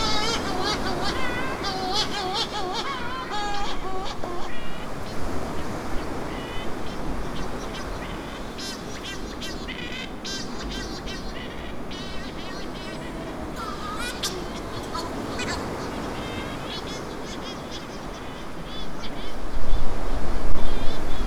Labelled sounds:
Cory's Shearwater (Calonectris borealis)